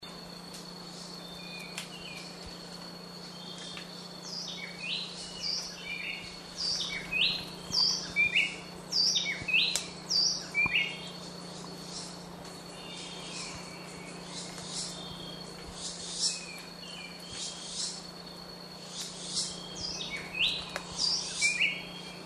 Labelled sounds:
Bar-winged Wood Wren (Henicorhina leucoptera)
- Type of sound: song
- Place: Sector El Zarza, Cordillera del Cóndor (Zamora Chinchipe), Ecuador
- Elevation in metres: 1600
- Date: 2012-11-10 06:30